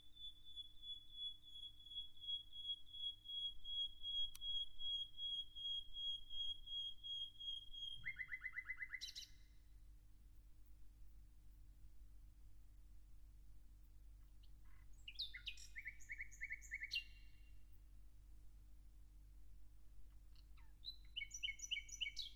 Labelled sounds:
Common Nightingale (Luscinia megarhynchos)
- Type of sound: song